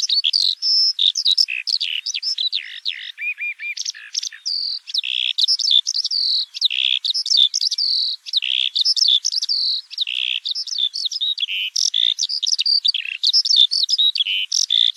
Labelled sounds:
Eurasian Skylark (Alauda arvensis)
- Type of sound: song